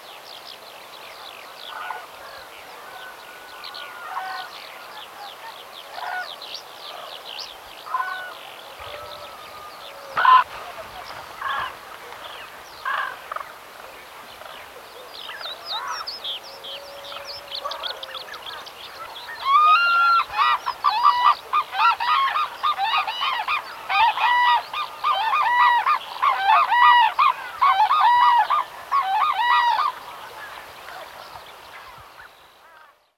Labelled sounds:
Black-necked Crane (Grus nigricollis)
- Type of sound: song
- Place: Gangtey, Bhutan
- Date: 2000-03-14